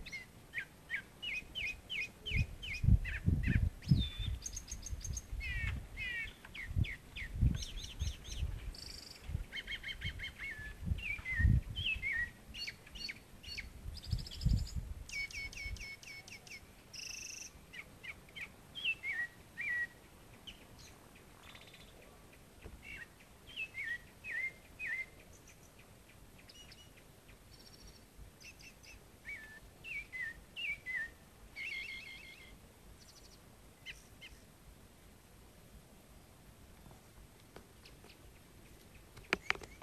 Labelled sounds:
Rufous-bellied Thrush (Turdus rufiventris)
- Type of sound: song